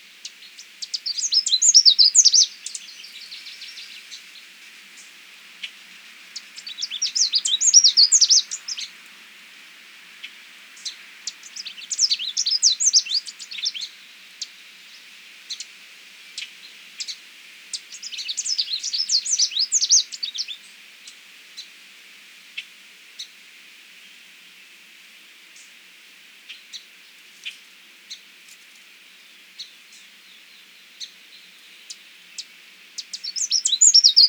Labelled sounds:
Canada Warbler (Cardellina canadensis)